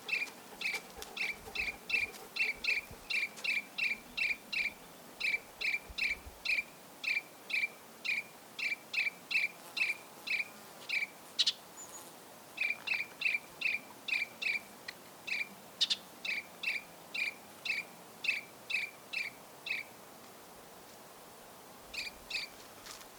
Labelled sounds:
Ruby-crowned Kinglet (Corthylio calendula)